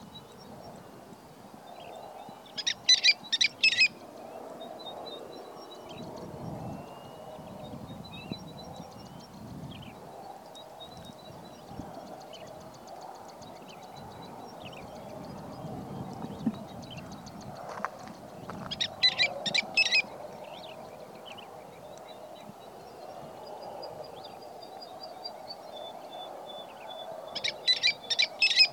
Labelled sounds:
Orange River Francolin (Scleroptila gutturalis)
- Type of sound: call